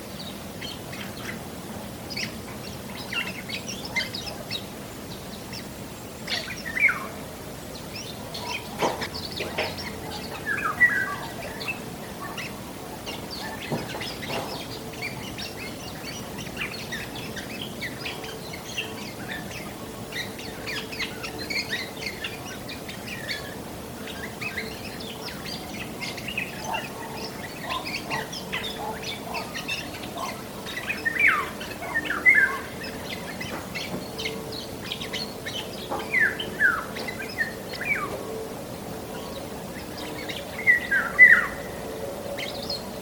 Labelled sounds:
Eurasian Golden Oriole (Oriolus oriolus)
- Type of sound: song